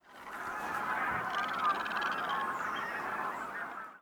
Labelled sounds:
Great Egret (Ardea alba)
- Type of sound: flight call
- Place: Gmina Żmigród (near Łapczyce), trzebnicki, Województwo dolnośląskie, Poland
- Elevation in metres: 90
- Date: 2020-10-24 15:25
- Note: Fish pond, ME 66, ZOOM H5